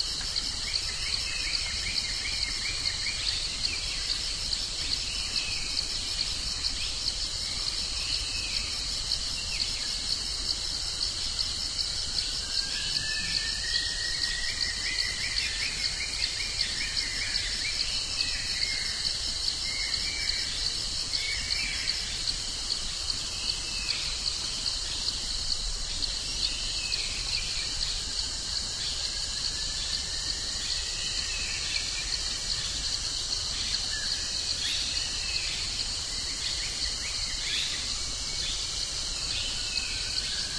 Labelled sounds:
Malabar Woodshrike (Tephrodornis sylvicola)
- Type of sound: call